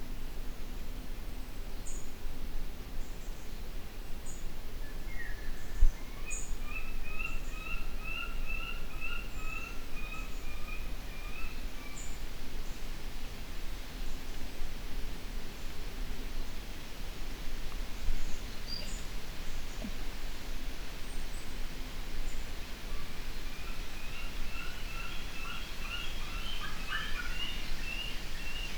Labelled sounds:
White-tailed Eagle (Haliaeetus albicilla)
- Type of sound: call